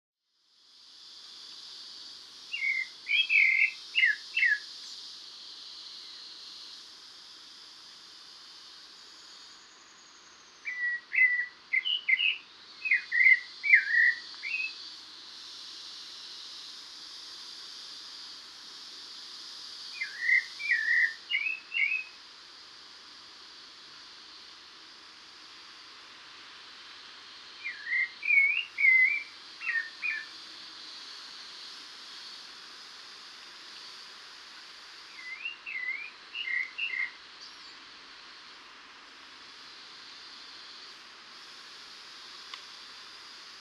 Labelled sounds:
Pale-breasted Thrush (Turdus leucomelas)